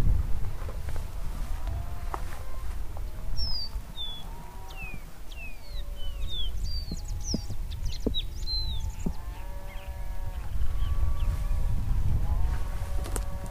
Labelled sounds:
Tawny-bellied Seedeater (Sporophila hypoxantha)
- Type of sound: song